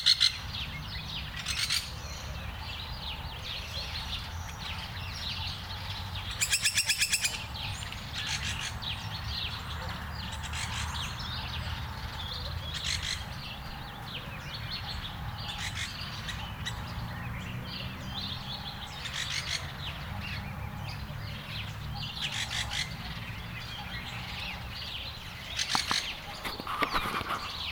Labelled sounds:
Cardinal Woodpecker (Dendropicos fuscescens)
- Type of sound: call